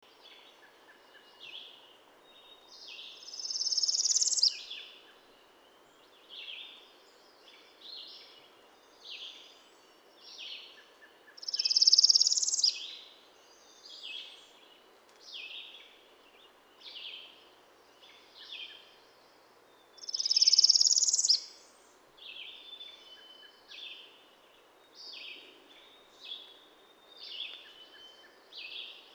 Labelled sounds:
Northern Parula (Setophaga americana)
- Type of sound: song
- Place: Lac-Supérieur, Les Laurentides Regional County Municipality, Quebec, Canada
- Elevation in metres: 320
- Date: 2008-06-04 09:00